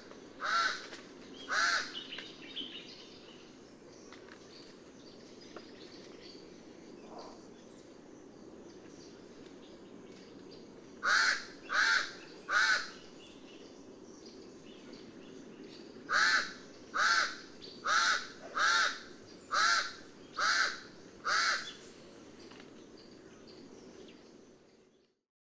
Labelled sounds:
Pied Crow (Corvus albus)
- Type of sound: call